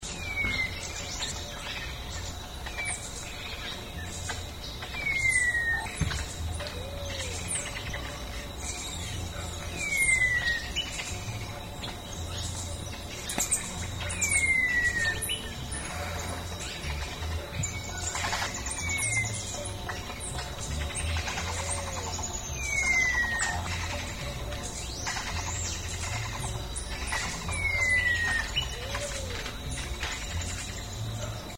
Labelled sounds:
Black-winged Saltator (Saltator atripennis)
- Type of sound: song
- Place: San Bernardo (Cundinamarca), Colombia
- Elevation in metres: 2500
- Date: 2008-08-03